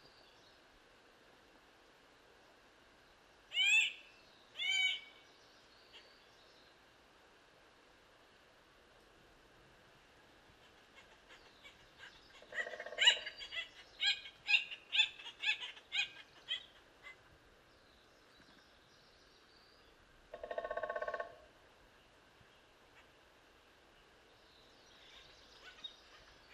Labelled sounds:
Acorn Woodpecker (Melanerpes formicivorus)